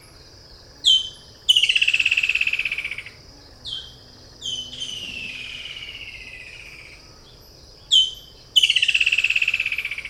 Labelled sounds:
Woodland Kingfisher (Halcyon senegalensis)
- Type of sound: song